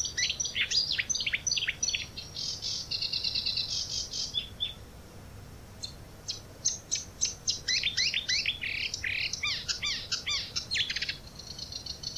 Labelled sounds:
Marsh Warbler (Acrocephalus palustris)
- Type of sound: song